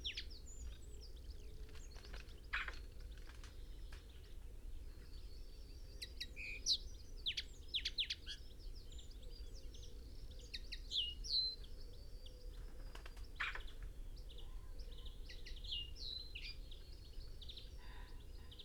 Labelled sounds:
Eurasian Magpie (Pica pica)